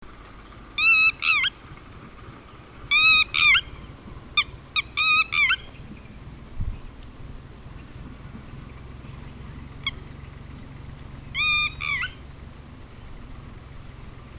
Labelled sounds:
Red-wattled Lapwing (Vanellus indicus)
- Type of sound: call
- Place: PM India saldi amreli
- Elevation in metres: 1
- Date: 2011-09-29